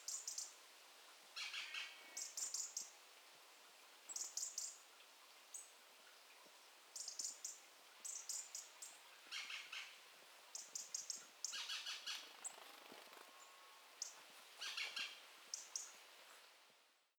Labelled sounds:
European Green Woodpecker (Picus viridis)